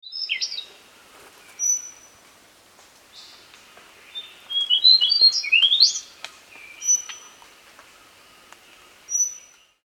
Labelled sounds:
Lesser Shortwing (Brachypteryx leucophris)
- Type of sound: song
- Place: Dosdewa Forest Trail, Karimganj, Assam, India
- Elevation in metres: 80
- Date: 2018-12-28 11:30